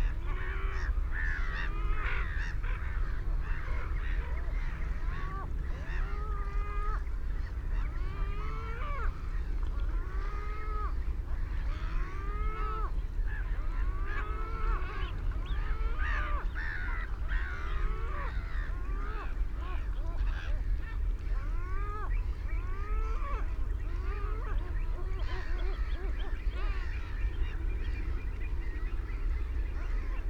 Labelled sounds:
Black-headed Gull (Chroicocephalus ridibundus)